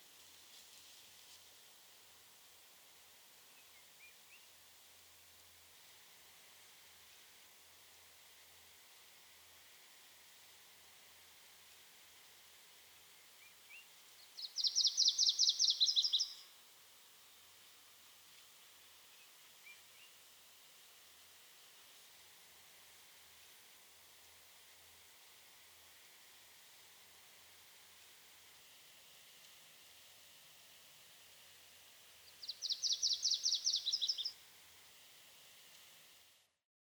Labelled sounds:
Virginia's Warbler (Leiothlypis virginiae)
- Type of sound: song